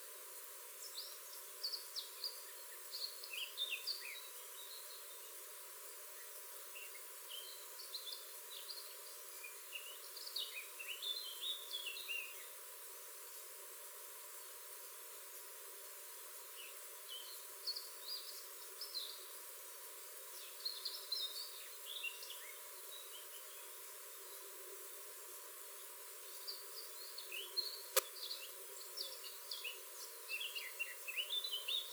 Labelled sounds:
Eurasian Blackcap (Sylvia atricapilla)
- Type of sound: song